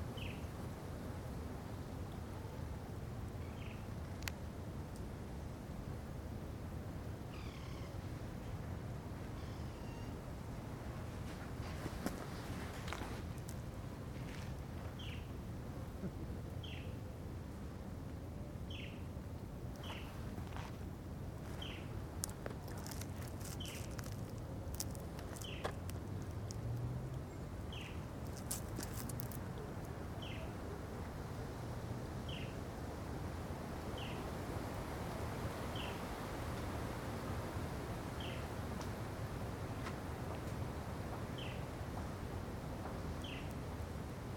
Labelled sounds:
Boat-billed Flycatcher (Megarynchus pitangua)
- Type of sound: call